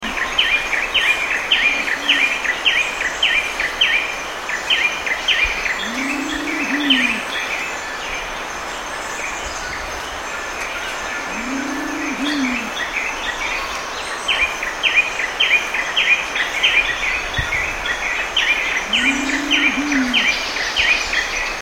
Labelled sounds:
Rufous-tailed Tailorbird (Orthotomus sericeus)
- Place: Near Sabang, Palawan, Philippines
- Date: 2009-04-26 07:00